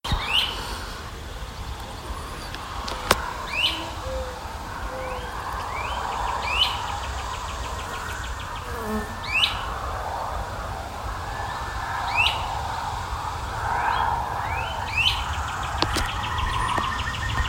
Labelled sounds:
Great Crested Flycatcher (Myiarchus crinitus)
- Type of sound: call
- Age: adult
- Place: O'Brien, Haskell County, Texas, United States
- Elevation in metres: 480
- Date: 2020-06-20 19:30
- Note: Amplified. Large deciduous trees in a neighborhood in a very small town